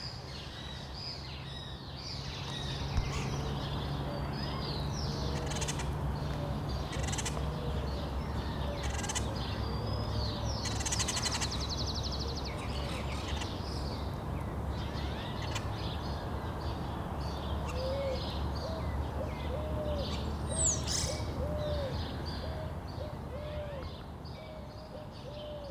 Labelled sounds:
Common Starling (Sturnus vulgaris)
- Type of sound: call, subsong
- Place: Rosario, Santa Fe, Argentina
- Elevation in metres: 30
- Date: 2021-08-15 07:30
- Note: Dos individuos. A tan solo 1 kilometro hay un dormidero de +10000 individuos. Sturnus vulgaris es una especie exótica en plena expansión territorial en el centro de Argentina. Two individuals. Just 1 kilometer away there is a roost of +10000 individuals. Sturnus vulgaris is an exotic species in full territorial expansion in central Argentina